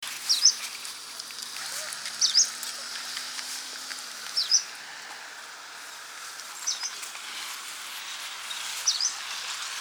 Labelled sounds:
Hume's Leaf Warbler (Phylloscopus humei)
- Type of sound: call
- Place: Al Hadd, Ash Sharqiyah, Oman
- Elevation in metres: 10
- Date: 2018-01-24 10:00